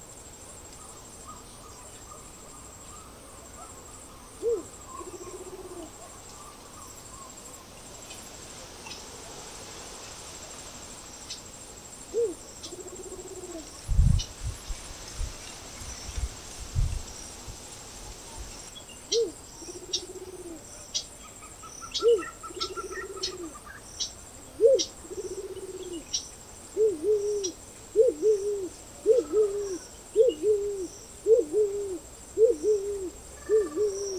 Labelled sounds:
Mourning Collared Dove (Streptopelia decipiens)